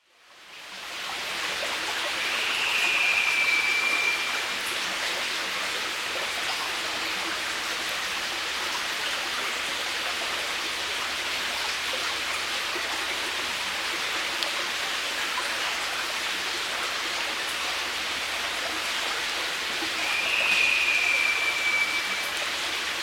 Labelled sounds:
Lesser Sooty Owl (Tyto multipunctata)
- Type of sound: call
- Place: Mount Hypipamee NP, Atherton Tableland Qld, Australia
- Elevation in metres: 1000
- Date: 2013-11-10 05:00
- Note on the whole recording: Water noise from stream